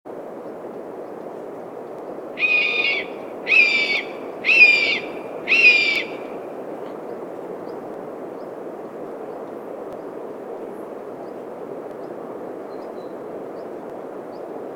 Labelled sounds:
Northern Goshawk (Accipiter gentilis)
- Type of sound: call
- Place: Augsburg - Siebentischwald, Germany
- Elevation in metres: 490
- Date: 2012-08-15
- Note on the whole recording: "juvenile??" -- in mixed forest ...it were 2 birds sitting in the top of a conifere ...then fly off ....(but i couldn't analyze them by seeing)